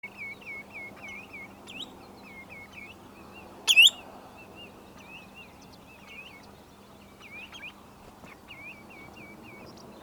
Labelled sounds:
Spotted Redshank (Tringa erythropus)
- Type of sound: flight call
- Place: Petropavlovo, Kilemarskiy Rayon, Respublika Mariy El, Russian Federation
- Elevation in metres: 100
- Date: 2019-05-04 04:00